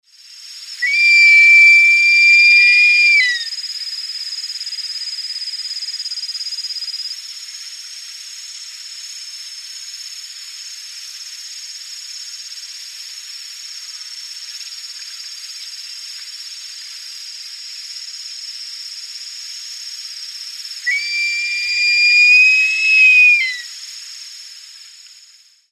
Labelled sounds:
Great Black Hawk (Buteogallus urubitinga)
- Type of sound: song
- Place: Est Sina Sina, San Javier, Santa Fe, Argentina
- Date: 2007-03-15